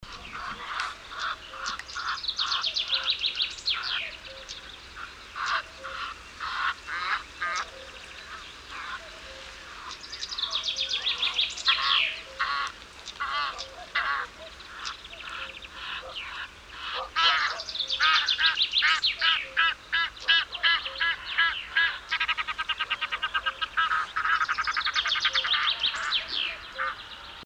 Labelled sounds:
Egyptian Goose (Alopochen aegyptiaca)
- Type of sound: flight call
- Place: Beuninger Achterveld, Losser, Overijssel, Netherlands
- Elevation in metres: 30
- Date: 1999-05-15 09:07
- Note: Some eight birds in flight, not all of them calling